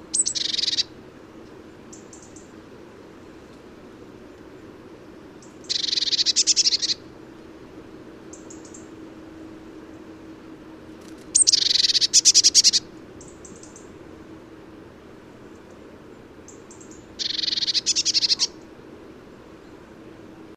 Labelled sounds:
Eurasian Blue Tit (Cyanistes caeruleus)
- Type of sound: call